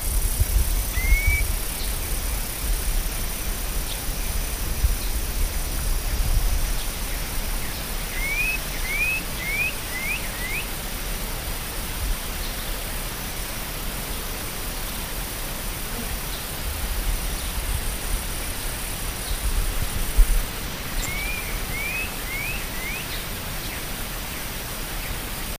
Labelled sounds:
Planalto Tyrannulet (Phyllomyias fasciatus)
- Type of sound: call